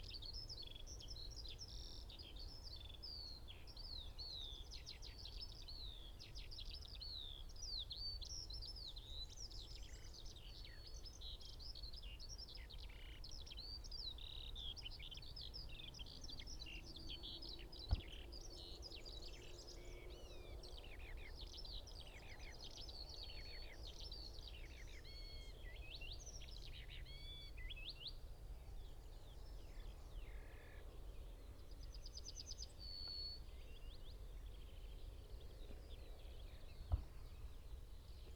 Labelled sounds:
Eurasian Skylark (Alauda arvensis)
- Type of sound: song